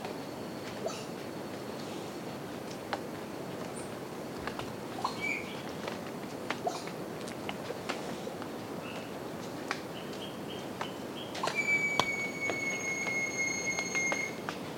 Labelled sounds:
Red-bellied Grackle (Hypopyrrhus pyrohypogaster)